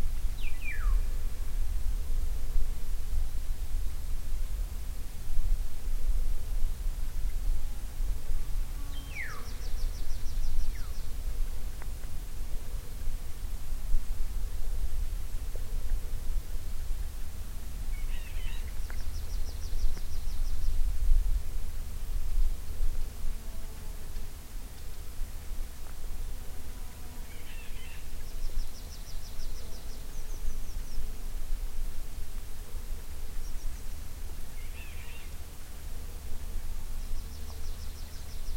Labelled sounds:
Eurasian Golden Oriole (Oriolus oriolus)